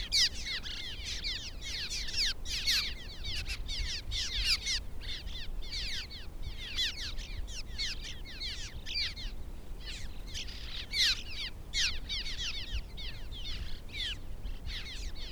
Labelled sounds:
American Cliff Swallow (Petrochelidon pyrrhonota)